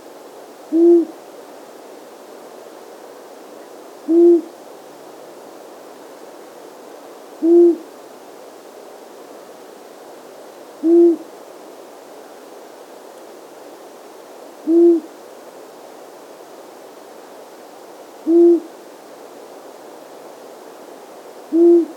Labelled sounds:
Long-eared Owl (Asio otus)
- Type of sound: song